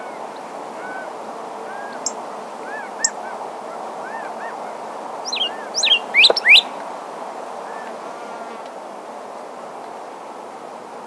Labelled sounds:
Northern Cardinal (Cardinalis cardinalis)
- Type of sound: call, song
- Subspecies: superbus
- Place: Horseshoe bend Black Canyon City, Yavapai County, Arizona, United States
- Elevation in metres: 600
- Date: 2015-04-18 17:30
- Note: Male singing from top of mesquite. High pass filter ran and amplified